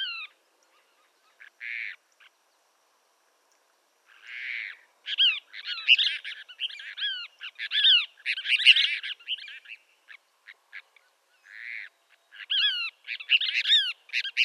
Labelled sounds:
Cassin's Kingbird (Tyrannus vociferans)